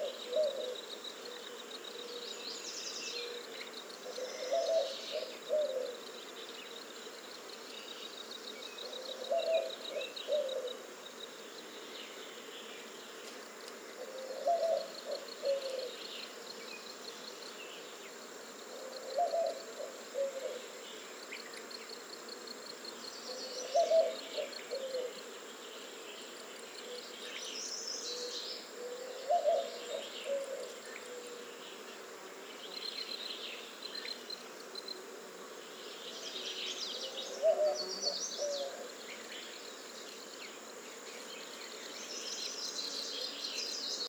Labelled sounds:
White-winged Dove (Zenaida asiatica)
- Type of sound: song